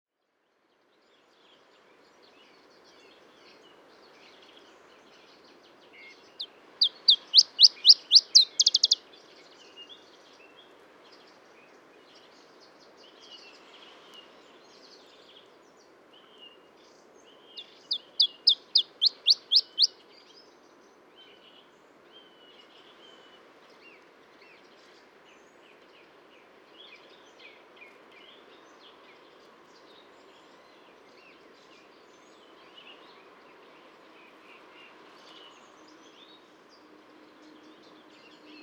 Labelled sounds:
Iberian Chiffchaff (Phylloscopus ibericus)
- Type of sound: song
- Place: Vargö, Styrsö Göteborg, Sweden
- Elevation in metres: 10
- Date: 2015-05-20 14:18